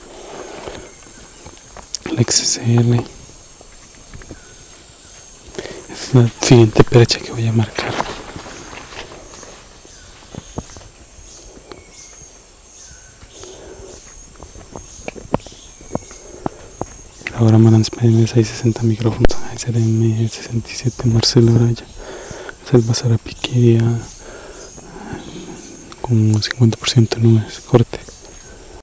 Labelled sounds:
Long-billed Hermit (Phaethornis longirostris)
- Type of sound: song